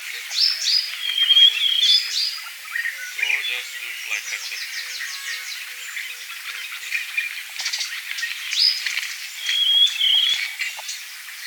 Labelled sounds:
Grey Tit-Flycatcher (Myioparus plumbeus)
- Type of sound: call, song
- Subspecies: plumbeus
- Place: Ajebandele, Ijebu East, Ogun State, Nigeria
- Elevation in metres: 80
- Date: 2018-02-01 10:30
- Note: two of the typical two-syllable tree-troo calls of this species